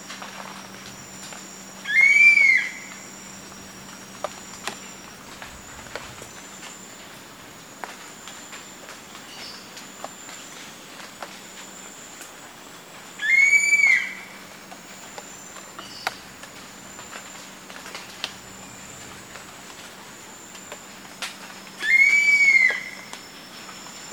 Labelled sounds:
Plumbeous Hawk (Cryptoleucopteryx plumbea)